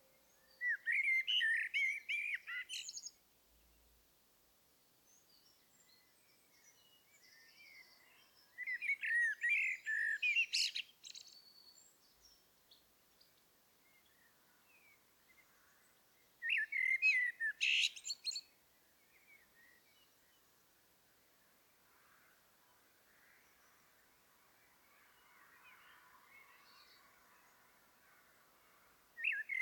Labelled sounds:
Common Blackbird (Turdus merula)
- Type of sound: song